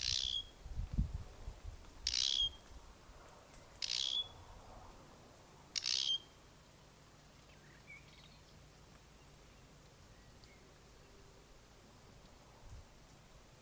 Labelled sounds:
Blyth's Reed Warbler (Acrocephalus dumetorum)
- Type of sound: alarm call